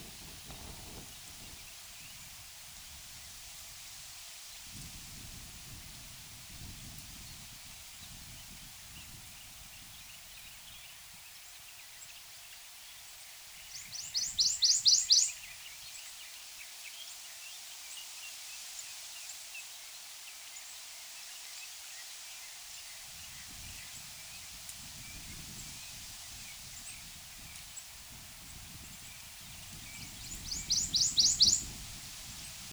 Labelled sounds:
Prothonotary Warbler (Protonotaria citrea)
- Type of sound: song